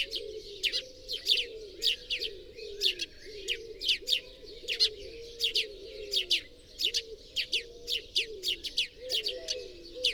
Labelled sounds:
Eurasian Tree Sparrow (Passer montanus)
- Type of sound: call